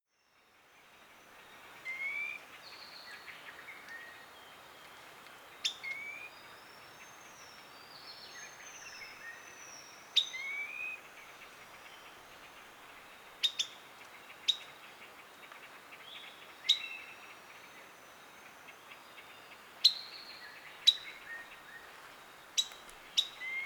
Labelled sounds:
Streaked Wren-Babbler (Gypsophila brevicaudata)
- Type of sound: alarm call
- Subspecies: leucosticta
- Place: Telecom loop. Fraser's Hill (Bukit Fraser), Pahang, Malaysia
- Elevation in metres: 1300
- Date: 2017-01-20 09:20
- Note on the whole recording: Third of of four clips of alarmed pair whose hidden nest I most likely, and unwittingly, disturbed. Same individual as XC352060 & XC352067